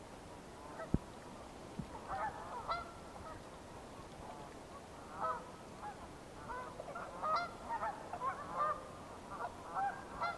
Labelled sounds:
Canada Goose (Branta canadensis)
- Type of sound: call